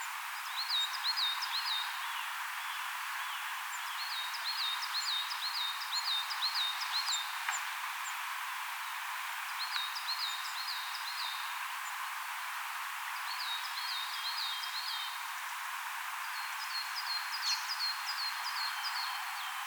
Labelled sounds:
Coal Tit (Periparus ater)
- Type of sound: song